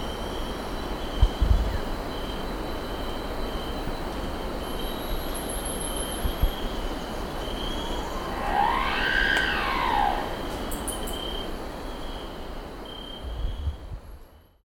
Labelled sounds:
Wattled Guan (Aburria aburri)
- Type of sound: song